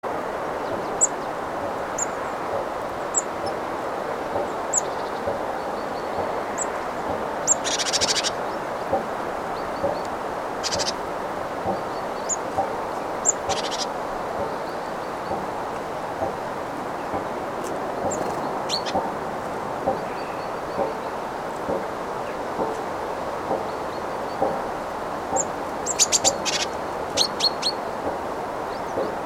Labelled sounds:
Great Tit (Parus major)
- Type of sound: call
- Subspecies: major
- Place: Cheboksary, gorod Cheboksary, Chuvashia Republic, Russian Federation
- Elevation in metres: 150
- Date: 2015-01-05 11:00